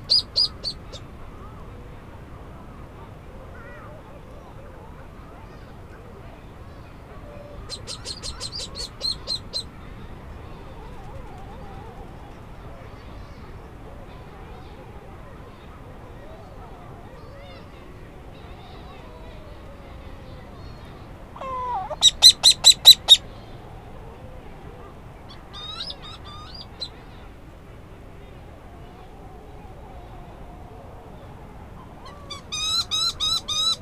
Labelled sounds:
Black-winged Petrel (Pterodroma nigripennis)
- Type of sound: call